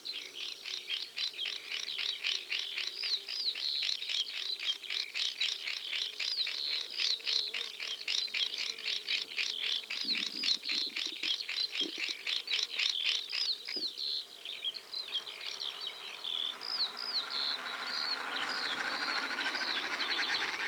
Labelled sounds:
Swinhoe's Snipe (Gallinago megala)
- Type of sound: song
- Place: Kabansky District, Buryatiya Republits, Russian Federation
- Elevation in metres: 460
- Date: 2019-06-22 05:00